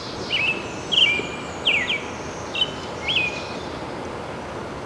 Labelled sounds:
American Robin (Turdus migratorius)
- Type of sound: song
- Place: Hawkins Road, Burlington County, NJ, United States
- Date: 1990-04-28